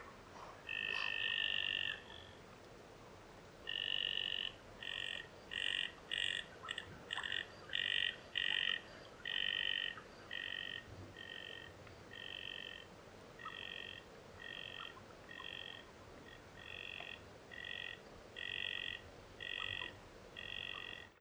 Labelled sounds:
Common Goldeneye (Bucephala clangula)
- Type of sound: song
- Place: Fårskäret, Nordmaling Municipality, Västerbottens län, Sweden
- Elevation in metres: 0
- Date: 2021-04-25 06:00